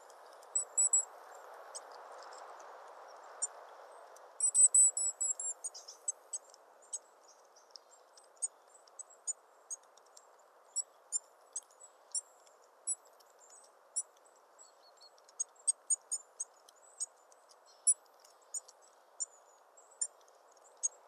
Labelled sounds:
Willow Tit (Poecile montanus)
- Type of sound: call